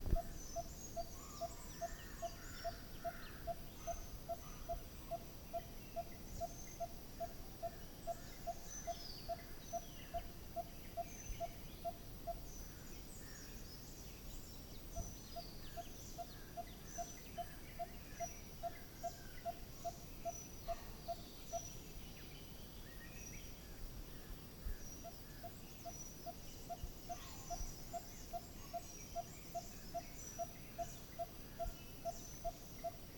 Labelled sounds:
Malabar Barbet (Psilopogon malabaricus)
- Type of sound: call
- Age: adult
- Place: Yevakapadi, Kodagu, Karnataka, India
- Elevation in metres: 1100
- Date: 2019-12-27 08:06
- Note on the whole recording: Very common bird at this location